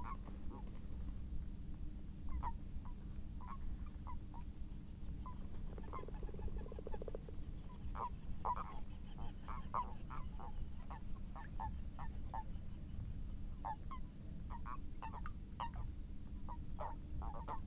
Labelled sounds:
Common Toad (Bufo bufo)
- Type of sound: advertisement call